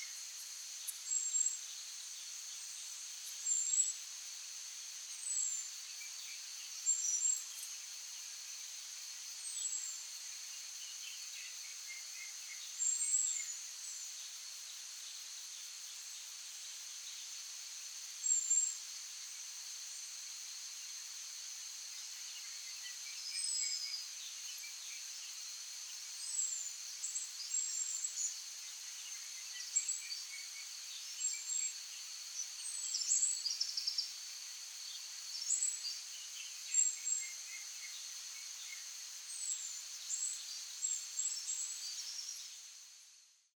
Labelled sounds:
Green Twinspot (Mandingoa nitidula)
- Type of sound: song